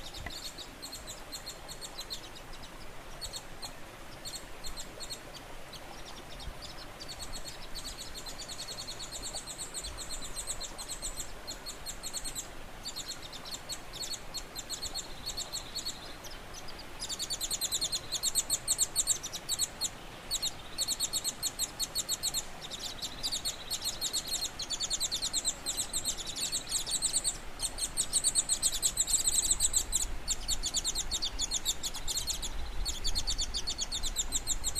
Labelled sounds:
African Silverbill (Euodice cantans)